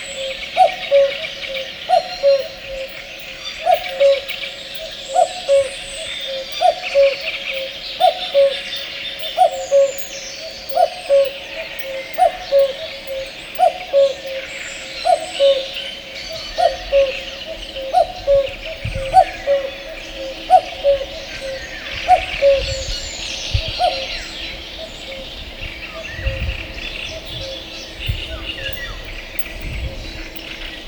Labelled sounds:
Common Cuckoo (Cuculus canorus)
- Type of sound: call